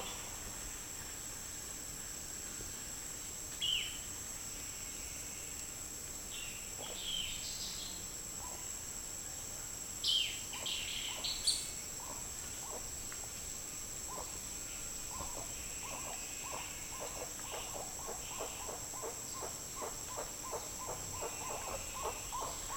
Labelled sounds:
Spix's Guan (Penelope jacquacu)
- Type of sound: call